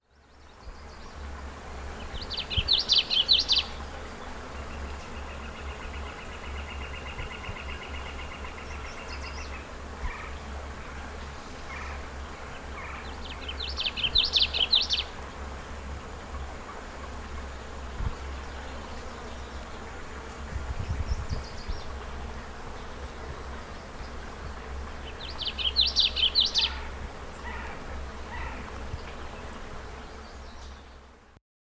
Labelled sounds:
Common Yellowthroat (Geothlypis trichas)
- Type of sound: song
- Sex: male
- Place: Empire Gulch, Las Cienegas NCA, Pima County, Arizona, United States
- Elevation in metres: 1400
- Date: 2021-05-12 09:19